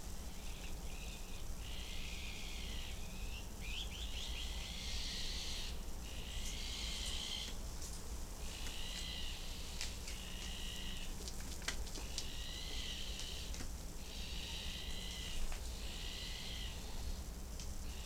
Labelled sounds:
Iberian Magpie (Cyanopica cooki)
- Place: Cuenca Alta del Manzanares (near Soto del Real), Madrid, Comunidad de Madrid, Spain
- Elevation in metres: 950
- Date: 2022-11-27 12:00